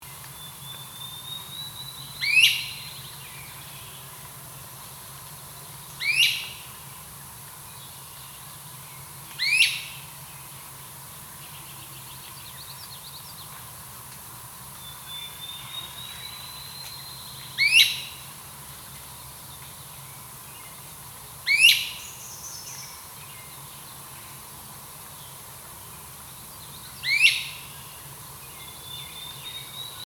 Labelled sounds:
Great Crested Flycatcher (Myiarchus crinitus)
- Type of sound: call
- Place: Tama (near Burlington), Des Moines, Iowa, United States
- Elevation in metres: 220
- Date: 2020-07-21 15:30